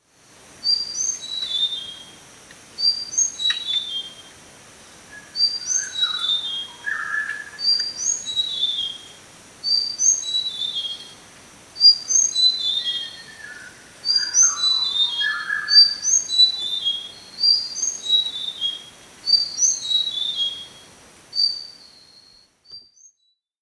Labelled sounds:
Bornean Blue Flycatcher (Cyornis superbus)
- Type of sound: song
- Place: near Agathis Camp, Maliau Basin, Sabah, Malaysia
- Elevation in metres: 750
- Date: 2015-07-27 09:00